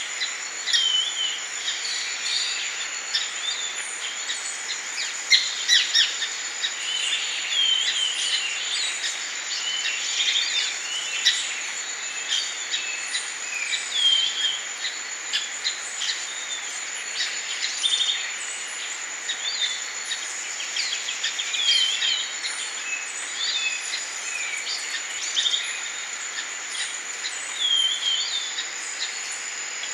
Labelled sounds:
Cinnamon Becard (Pachyramphus cinnamomeus)
- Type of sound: call, song
- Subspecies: cinnamomeus
- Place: Esmeraldas: Playa de Oro, village and vicinity, Río Santiago, Ecuador
- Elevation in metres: 80
- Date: 2012-03-25 06:30